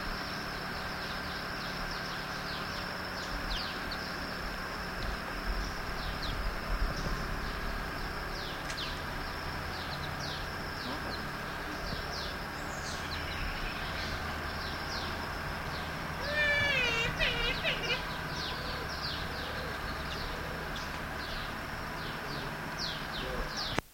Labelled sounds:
Christmas Frigatebird (Fregata andrewsi)
- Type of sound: call